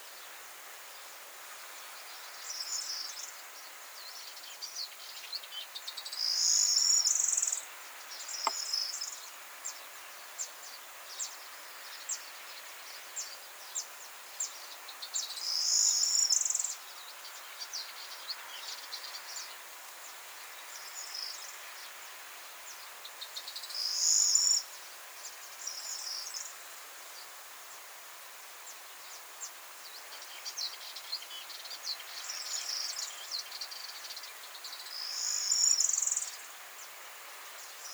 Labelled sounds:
Corn Bunting (Emberiza calandra)
- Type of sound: song